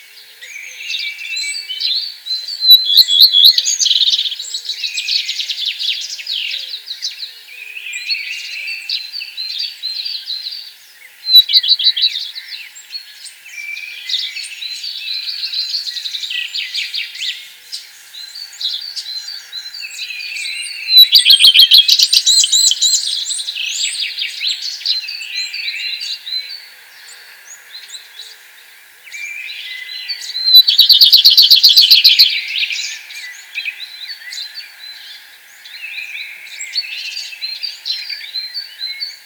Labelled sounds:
Common Redstart (Phoenicurus phoenicurus)
- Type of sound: song